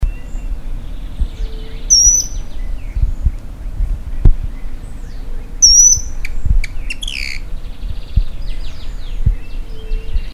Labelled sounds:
Ochre-lored Flatbill (Tolmomyias flaviventris)
- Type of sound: call
- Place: Albania (Guajira), Colombia
- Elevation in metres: 400
- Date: 2005-07-12 08:00